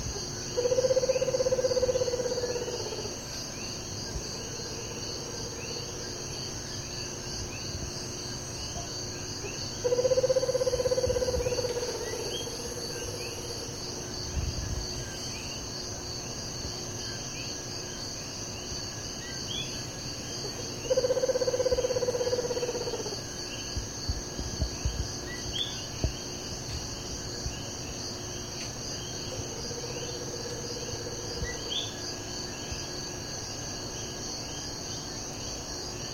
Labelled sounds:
Puerto Rican Owl (Gymnasio nudipes)
- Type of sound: call